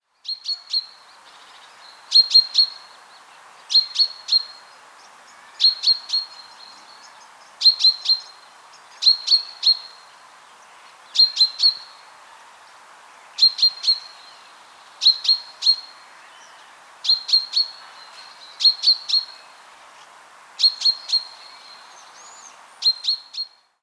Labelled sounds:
Common Chaffinch (Fringilla coelebs)
- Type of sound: "Ping" call
- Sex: male
- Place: Park Północny (near Tychy), Tychy, śląskie, Poland
- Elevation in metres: 260
- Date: 2019-03-04 14:30
- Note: City park, high pass filter 1800 Hz, ZOOM H1